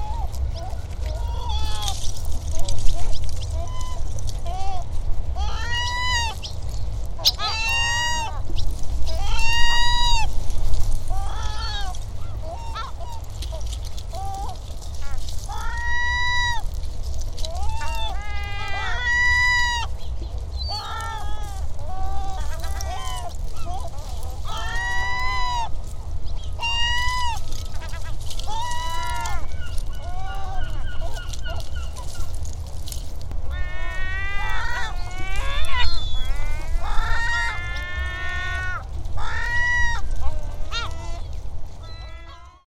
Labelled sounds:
Yellow-legged Gull (Larus michahellis)